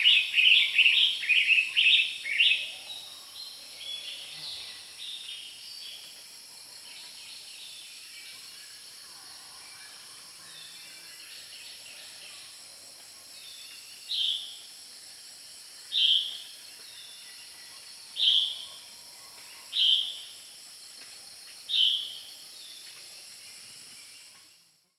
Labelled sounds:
Yellow-bellied Bulbul (Alophoixus phaeocephalus)